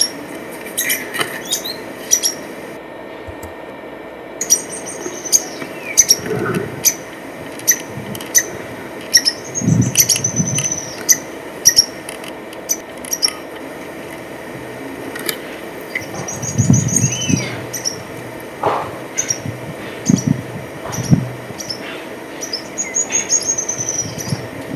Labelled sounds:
Grey-headed Spinetail (Cranioleuca semicinerea)